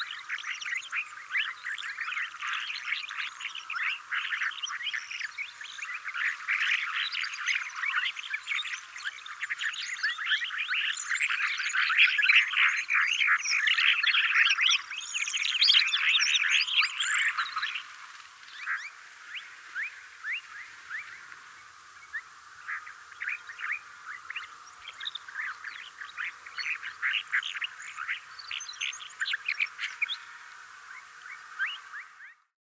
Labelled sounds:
Lark Bunting (Calamospiza melanocorys)